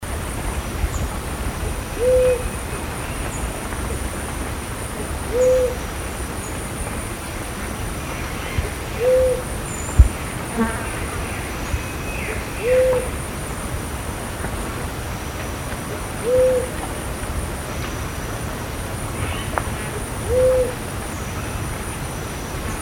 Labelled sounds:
White-headed Fruit Dove (Ptilinopus eugeniae)
- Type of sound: song
- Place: Tawaitara 3 km E Kirakira, Makira, Solomon Islands
- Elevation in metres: 20
- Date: 2006-11-25 07:30
- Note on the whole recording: Not seen. Tape ref. A 3-13